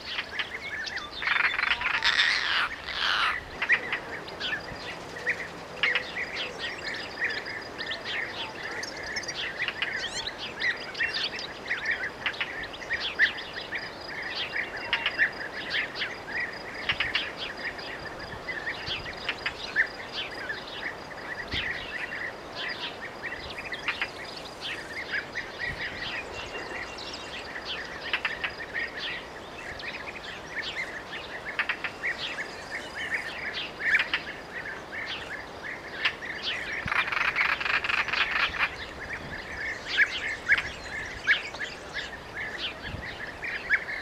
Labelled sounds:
European Roller (Coracias garrulus)